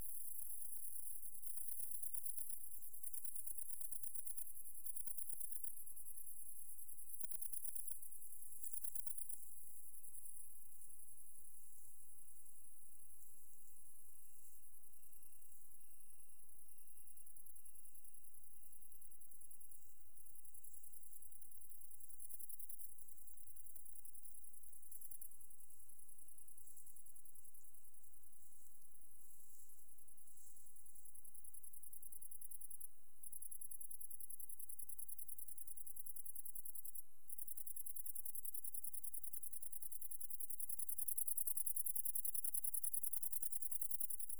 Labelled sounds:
Tree Cricket (Oecanthus pellucens)
- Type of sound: calling song
- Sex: male
- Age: adult
- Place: Kekerdom, Millingerduin, Netherlands
- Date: 2023-08-23 21:27